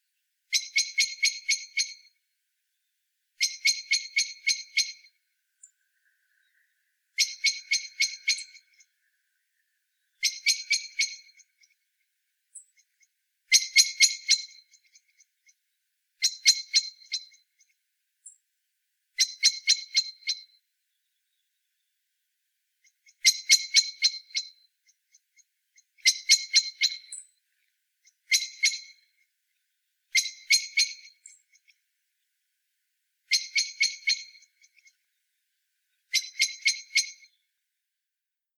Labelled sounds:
Common Blackbird (Turdus merula)
- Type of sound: call